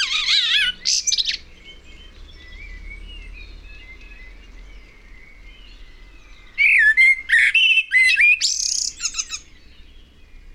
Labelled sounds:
Common Blackbird (Turdus merula)
- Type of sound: song